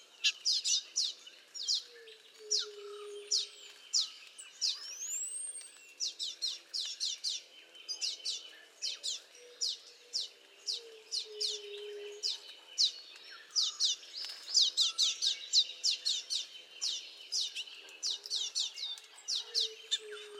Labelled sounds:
Black-headed Siskin (Spinus notatus)
- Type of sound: call